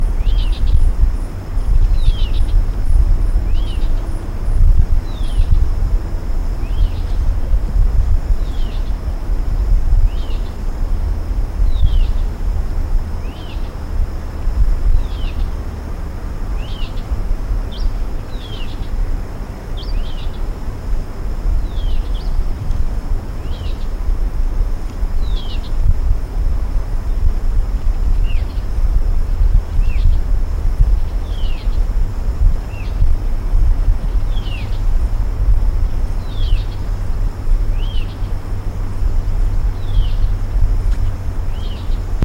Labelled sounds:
Black-bellied Cuckooshrike (Edolisoma montanum)
- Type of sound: song
- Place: Darnell Ridge, Freeport, Papua, Indonesia
- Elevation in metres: 1250
- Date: 1997-02-16 09:45